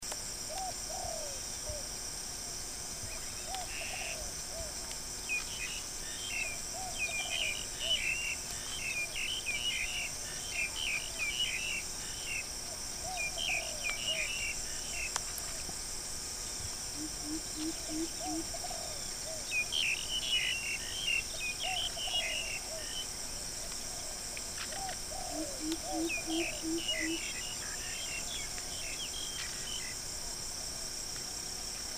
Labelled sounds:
Black-collared Starling (Gracupica nigricollis)
- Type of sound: song
- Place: Sorng Rokavorn Community Forest, Oddar Meanchey Province, Cambodia
- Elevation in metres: 60
- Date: 2010-11-27 09:10